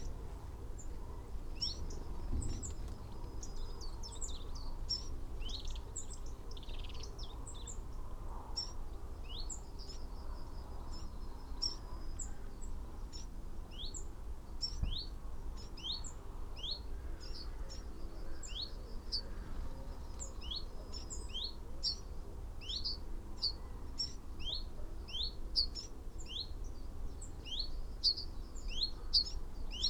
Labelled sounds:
Common Chiffchaff (Phylloscopus collybita)